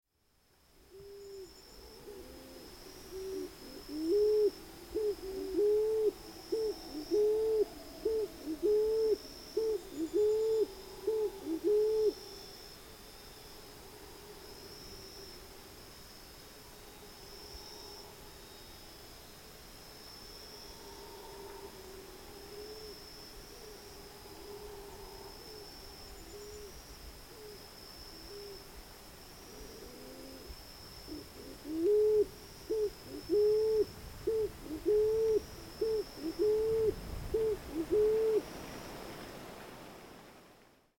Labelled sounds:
Scaled Pigeon (Patagioenas speciosa)
- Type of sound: song
- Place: Reserve Naturelle des Nouragues, inselberg, French Guiana
- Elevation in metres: 420
- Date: 2009-11-05